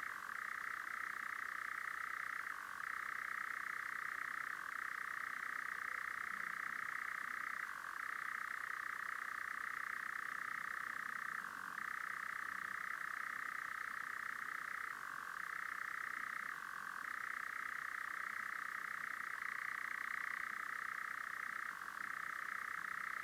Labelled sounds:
European Nightjar (Caprimulgus europaeus)
- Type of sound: song